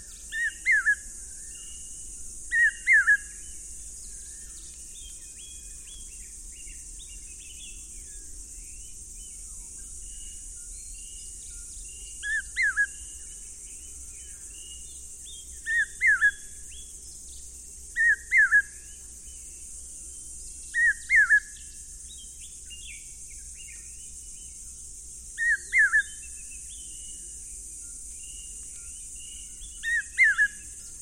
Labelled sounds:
Common Hawk-Cuckoo (Hierococcyx varius)
- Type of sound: call